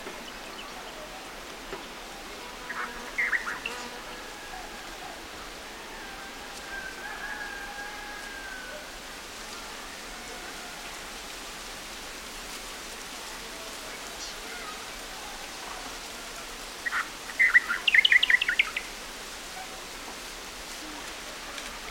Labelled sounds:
Cape Verde Warbler (Acrocephalus brevipennis)
- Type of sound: song
- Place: Jardim Botanico, Ilhas de Sotavento, Cape Verde
- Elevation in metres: 360
- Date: 2016-04-28 15:00